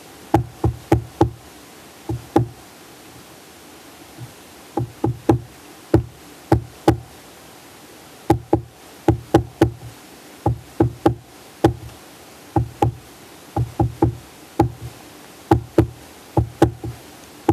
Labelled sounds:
Black Woodpecker (Dryocopus martius)
- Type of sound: drumming